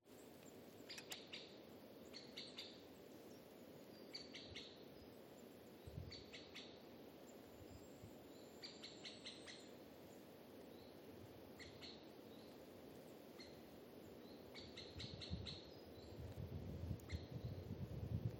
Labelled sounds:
Middle Spotted Woodpecker (Dendrocoptes medius)
- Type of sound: call
- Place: Sila National Park, Province of Cosenza, Calabria, Italy
- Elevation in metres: 1600
- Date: 2024-04-04 15:53
- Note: D.F.arn.-10-GLC (ser.)